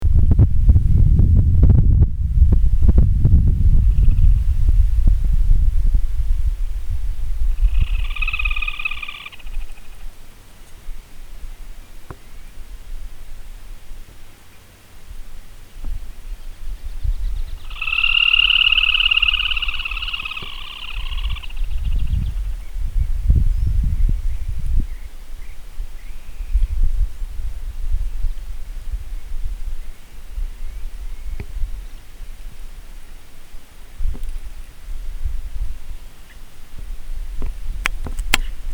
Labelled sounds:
Red-and-white Crake (Laterallus leucopyrrhus)
- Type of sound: song
- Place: Lagoa do Limoeiro, Parque Estadual Mata do Limoeiro. Distrito de Ipoema, Itabira, Minas Gerais, Brazil
- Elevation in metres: 612
- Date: 2014-08-23 13:00
- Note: Registro a ser citado em publicação. Obrigado a Luiz Mazzoni por confirmar a identificação